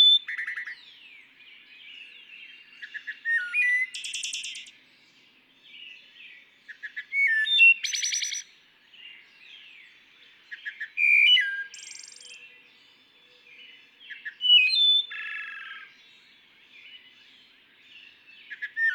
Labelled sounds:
Wood Thrush (Hylocichla mustelina)
- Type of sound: dawn song